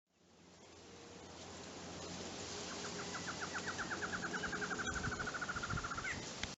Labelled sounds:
Barred Antshrike (Thamnophilus doliatus)
- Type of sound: song
- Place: Dindal, Cundinamarca, Colombia
- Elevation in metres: 600
- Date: 2015-08-03 09:00